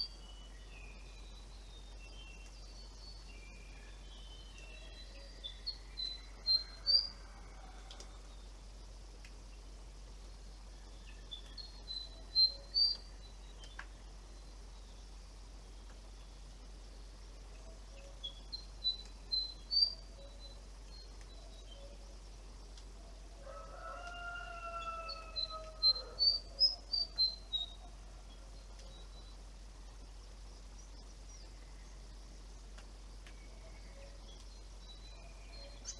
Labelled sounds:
White-throated Fantail (Rhipidura albicollis)
- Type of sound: song